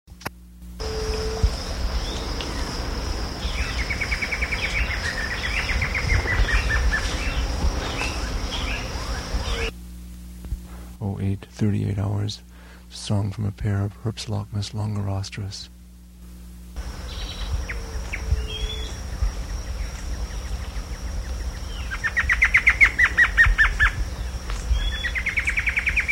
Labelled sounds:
Large-billed Antwren (Herpsilochmus longirostris)
- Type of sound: song
- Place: Fazenda Santa Teresa, Rio Pixiam, MT, Brazil
- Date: 2002-06-07 8:38